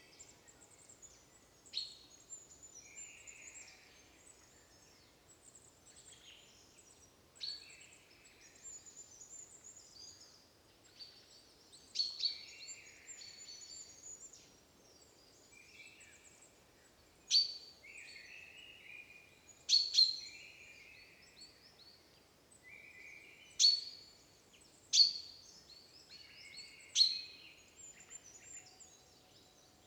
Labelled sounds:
Common Chaffinch (Fringilla coelebs)
- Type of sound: call